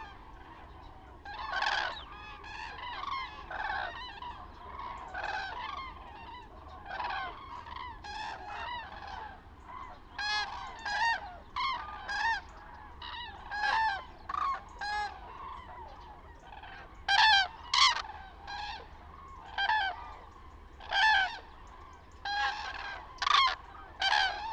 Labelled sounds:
Common Crane (Grus grus)